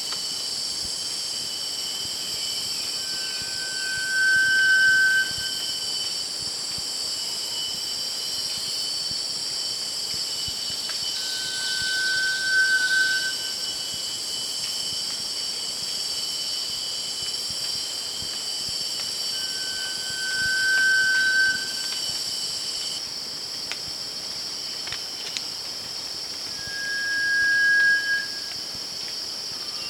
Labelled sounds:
Rail-babbler (Eupetes macrocerus)
- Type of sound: song